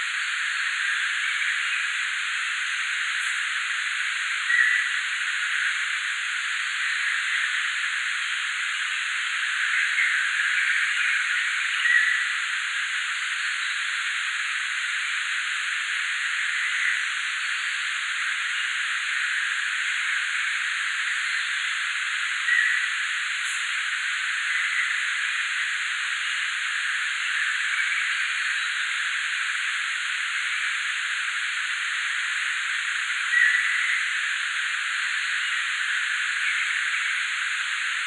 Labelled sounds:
Green-headed Oriole (Oriolus chlorocephalus)
- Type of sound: call